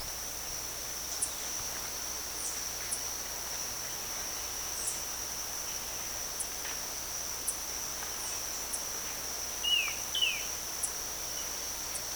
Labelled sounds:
Blue-necked Tanager (Stilpnia cyanicollis)
- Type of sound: call
- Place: Parque Regional Barbas-Bremen, Filandia, Quindio. Sector Barbas, Colombia
- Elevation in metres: 1800
- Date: 2008-01-16 09:00
- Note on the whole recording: OHM022A 0956